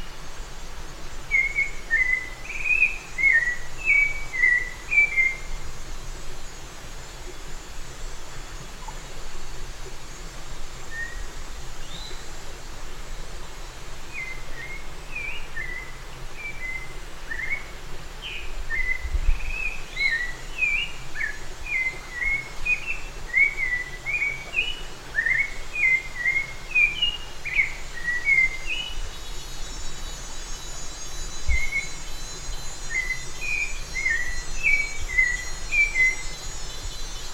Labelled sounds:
Hauxwell's Thrush (Turdus hauxwelli)
- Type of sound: song